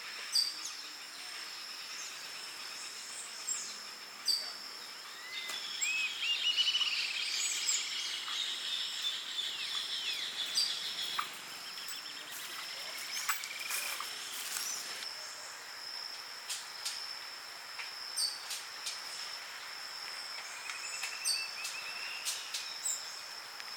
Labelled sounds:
Blue-grey Saltator (Saltator coerulescens)
- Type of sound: call